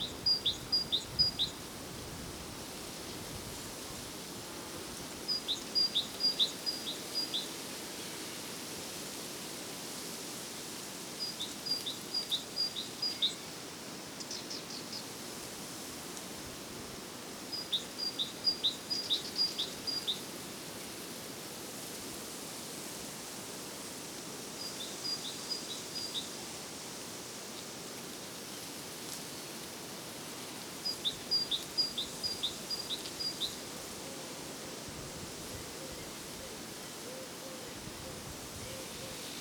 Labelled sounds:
Great Tit (Parus major)
- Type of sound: song